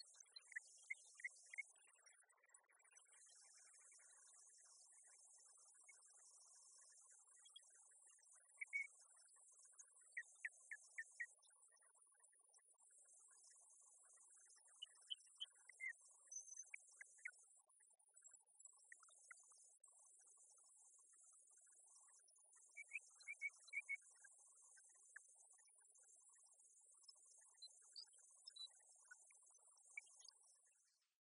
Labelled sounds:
Thrush Nightingale (Luscinia luscinia)
- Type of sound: song